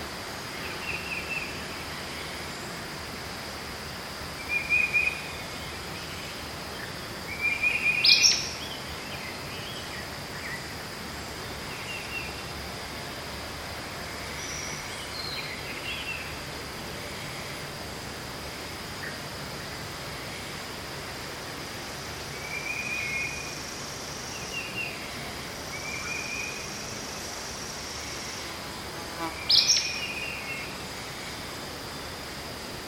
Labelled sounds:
Acadian Flycatcher (Empidonax virescens)
- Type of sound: song